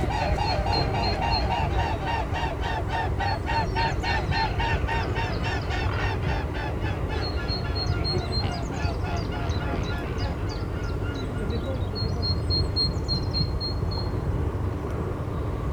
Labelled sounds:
Mute Swan (Cygnus olor)
- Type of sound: BRUIT EN VOL DE DEUX CYGNES
- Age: adult
- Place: Comines-Warneton, Ploegsteert, RNOP, Hainaut, Wallonie, Belgium
- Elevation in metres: 20
- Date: 2022-03-03
- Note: Bruit en vol de deux cygnes